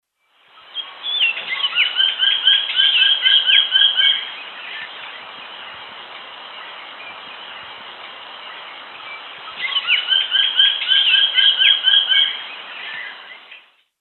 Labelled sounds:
Grey Kestrel (Falco ardosiaceus)
- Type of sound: begging
- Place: Kerio Valley, Kenya
- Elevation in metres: 1125
- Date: 2012-03-01 18:10